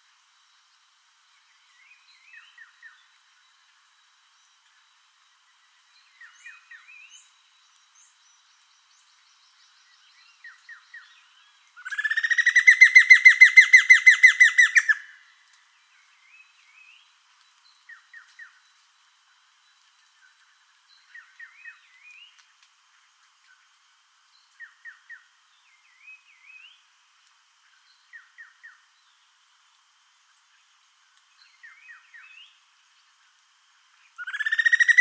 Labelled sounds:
Giant Antshrike (Batara cinerea)
- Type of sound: song